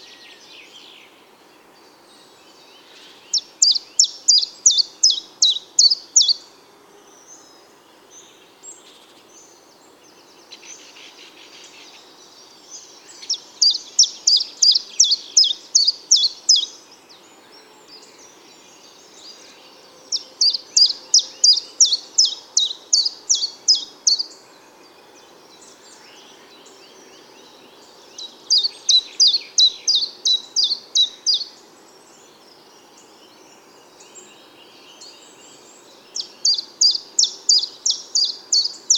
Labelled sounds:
Common Chiffchaff (Phylloscopus collybita)
- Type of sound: song